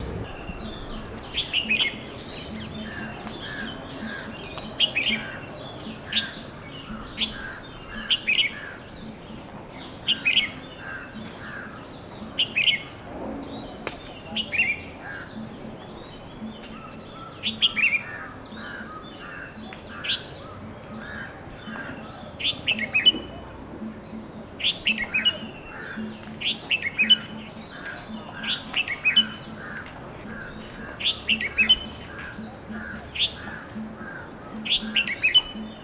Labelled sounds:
Himalayan Bulbul (Pycnonotus leucogenys)
- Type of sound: song
- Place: Dehradun, Dehradun, Uttarakhand, India
- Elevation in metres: 600
- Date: 2019-04-13 17:00